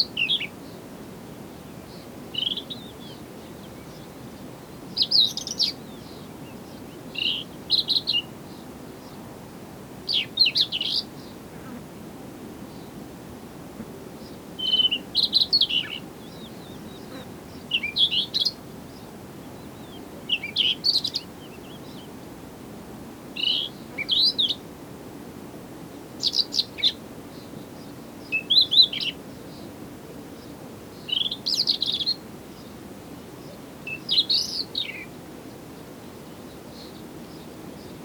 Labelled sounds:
Rufous-tailed Scrub Robin (Cercotrichas galactotes)
- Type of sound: song